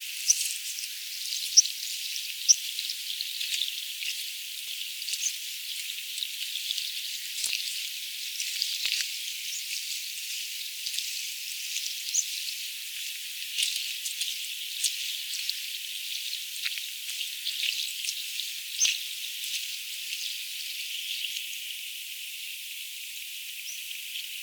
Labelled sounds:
White-throated Dipper (Cinclus cinclus)
- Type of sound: flight call
- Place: Augsburg, Lech km 47, 0--km 50, 4, Germany
- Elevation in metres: 500
- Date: 2013-11-22 08:30